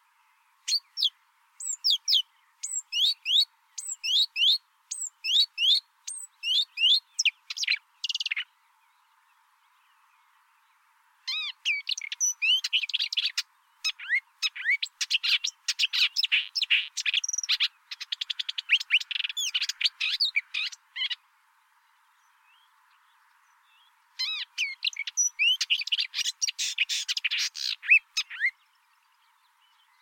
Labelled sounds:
Marsh Warbler (Acrocephalus palustris)
- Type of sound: song